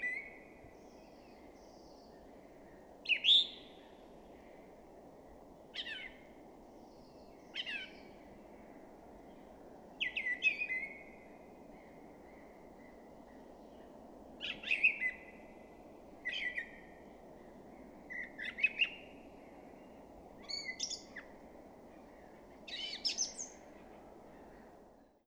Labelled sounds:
Song Thrush (Turdus philomelos)
- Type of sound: song